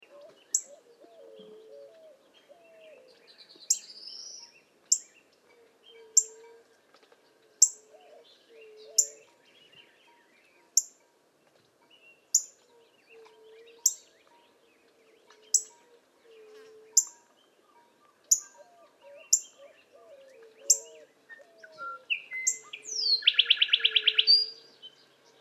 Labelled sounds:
Northern Cardinal (Cardinalis cardinalis)
- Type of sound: call
- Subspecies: affinis
- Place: Parque La Colorada, Álamos, Sonora, Mexico
- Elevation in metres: 400
- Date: 2019-07-26 06:42